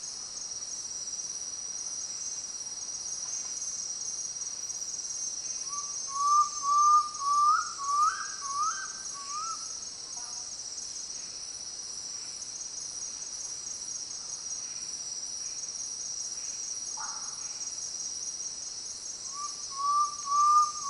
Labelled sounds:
Oriental Bay Owl (Phodilus badius)
- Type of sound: song